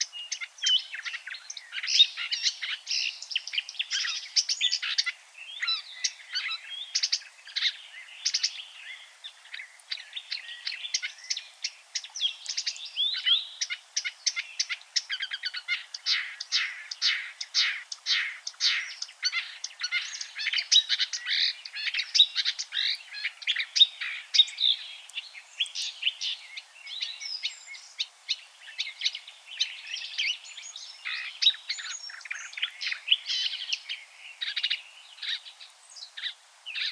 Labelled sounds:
Marsh Warbler (Acrocephalus palustris)
- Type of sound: song